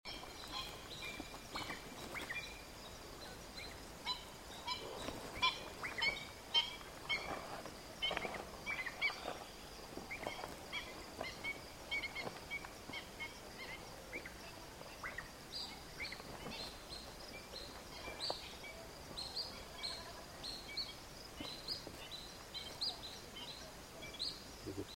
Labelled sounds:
Black-winged Stilt (Himantopus himantopus)
- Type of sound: flight call
- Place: Sheq River, near Hadibo, Socotra, Yemen
- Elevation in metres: 20
- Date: 2014-01-02 18:00
- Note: Flying along the wadi in the dark, with Lichtenstein's Sandgrouse calling as well